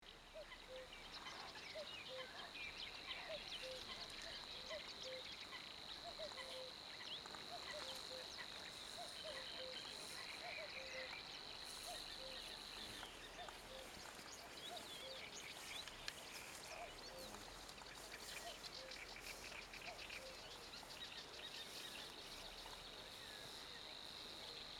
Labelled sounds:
Common Cuckoo (Cuculus canorus)
- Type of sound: song
- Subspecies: canorus
- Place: Toky, Pidvolochys'kyi district, Ternopil's'ka oblast, Ukraine
- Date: 2021-05-23 19:46